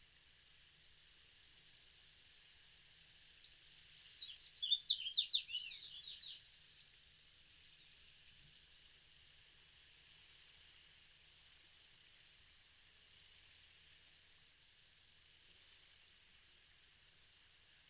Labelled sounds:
Mangrove Warbler (Setophaga petechia)
- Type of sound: song
- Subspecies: rhizophorae
- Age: adult
- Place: Ahome, Sinaloa, Mexico
- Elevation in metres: 0
- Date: 2020-06-23 10:30